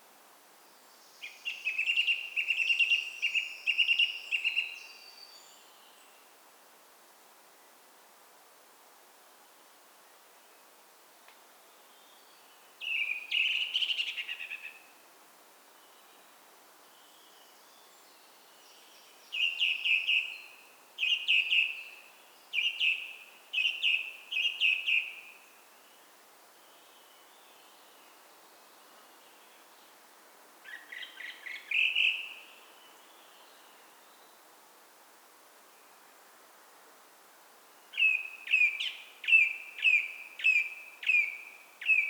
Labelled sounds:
Song Thrush (Turdus philomelos)
- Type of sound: song